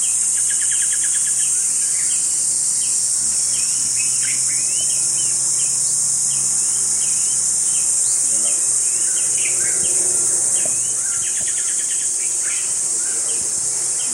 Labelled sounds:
Indian Blackbird (Turdus simillimus)
- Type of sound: call
- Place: Kalavande, Chiplun, India
- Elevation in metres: 130
- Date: 2011-05-01 09:20